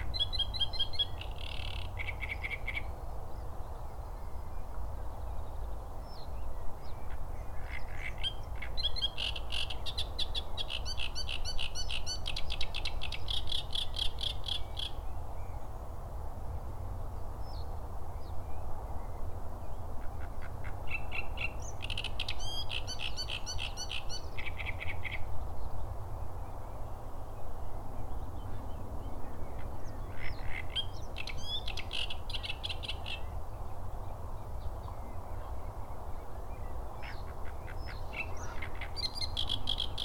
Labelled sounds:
Great Reed Warbler (Acrocephalus arundinaceus)
- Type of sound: song